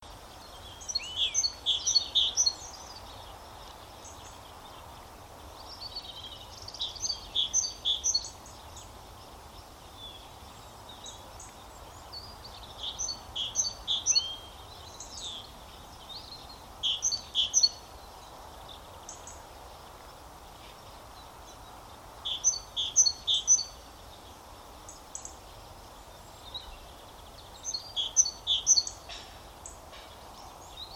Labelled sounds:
Great Tit (Parus major)
- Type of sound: song
- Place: Apúlia (near Fão), Esposende, Braga, Portugal
- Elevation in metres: 10
- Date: 2017-12-23 13:00